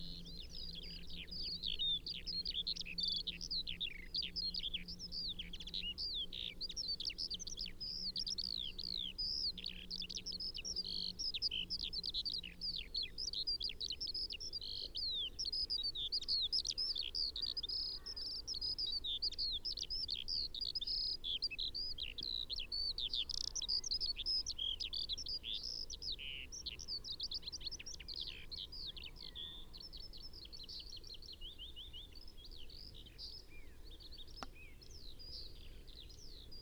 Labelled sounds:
Eurasian Skylark (Alauda arvensis)
- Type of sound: song
- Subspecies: arvensis
- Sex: male
- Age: adult
- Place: Ryedale District (near Helperthorpe), North Yorkshire, England, United Kingdom
- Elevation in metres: 90
- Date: 2020-06-26 08:01
- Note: Skylark song ... dpa 4060s in parabolic to MixPre3 ... not edited ... background noise ... ascending